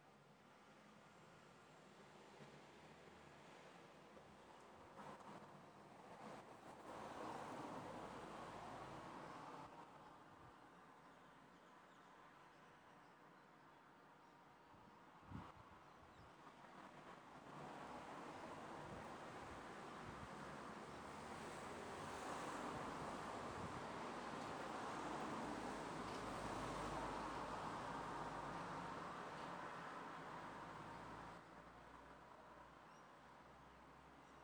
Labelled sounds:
Common Myna (Acridotheres tristis)
- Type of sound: song